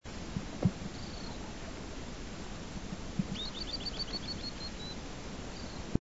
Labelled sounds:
Southern Beardless Tyrannulet (Camptostoma obsoletum)
- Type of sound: song
- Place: Samaipata, La Vispera lodge garden, Bolivia
- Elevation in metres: 1500